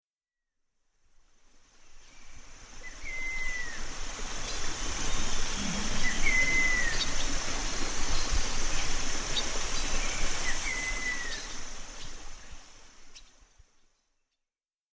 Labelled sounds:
Cinnamon Attila (Attila cinnamomeus)
- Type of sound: call
- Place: Presidente Figueiredo, Amazonas, Brazil
- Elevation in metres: 50
- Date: 2010-07-25 08:20